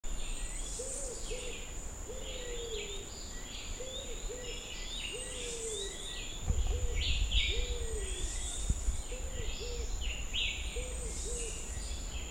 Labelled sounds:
Scaly-naped Pigeon (Patagioenas squamosa)
- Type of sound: song
- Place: D-Smart Farm, Corona Estate, Corona, Dominica
- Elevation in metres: 550
- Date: 2016-06-10 13:45
- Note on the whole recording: Singing in canopy doing two different calls